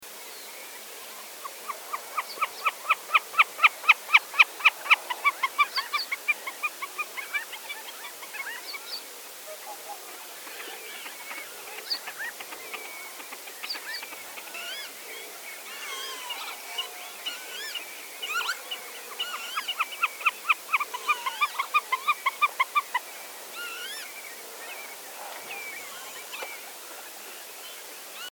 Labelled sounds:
Common Snipe (Gallinago gallinago)
- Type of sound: call
- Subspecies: gallinago
- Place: Bayankhongor, Mongolia
- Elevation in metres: 1300
- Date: 2017-05-29 07:41